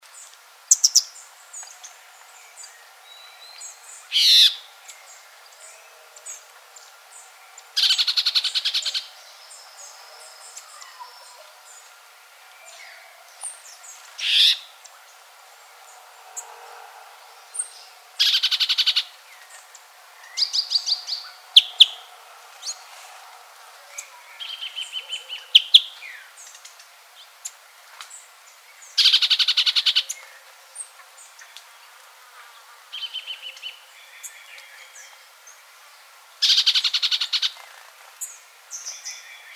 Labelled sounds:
Violaceous Euphonia (Euphonia violacea)
- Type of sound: call
- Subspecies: violacea
- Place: Serra de Baturité, Ceará, Brazil
- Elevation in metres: 1050
- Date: 2006-01-06 14:45
- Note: Various calls from a male, some of this is probably mimicry